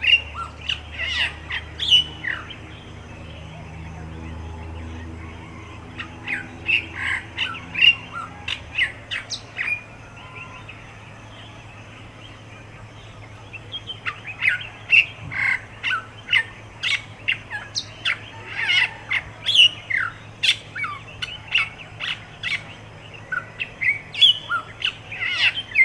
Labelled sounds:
Greater Blue-eared Starling (Lamprotornis chalybaeus)
- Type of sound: song